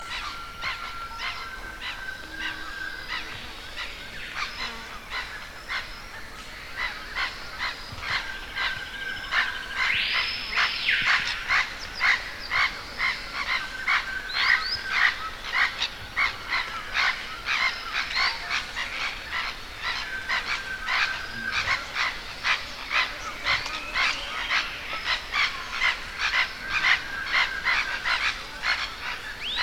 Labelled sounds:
Curl-crested Aracari (Pteroglossus beauharnaisii)
- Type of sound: call
- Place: Rio Cristalino Jungle Lodge, Mato Grosso, Brazil
- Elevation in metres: 200
- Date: 2005-07-24 07:30
- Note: ID certainty 100%. (Archiv. tape 374 side A track 35 seq. A)